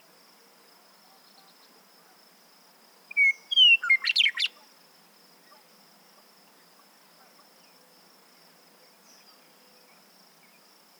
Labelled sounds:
Western Meadowlark (Sturnella neglecta)
- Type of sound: song